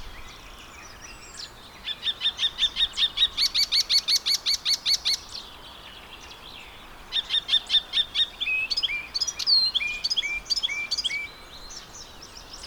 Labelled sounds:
Icterine Warbler (Hippolais icterina)
- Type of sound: song